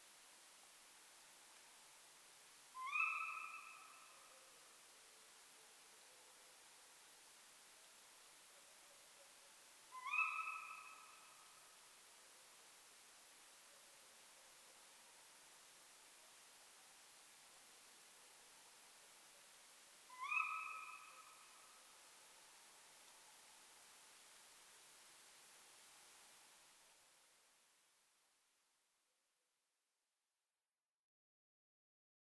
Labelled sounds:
Tawny Owl (Strix aluco)
- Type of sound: call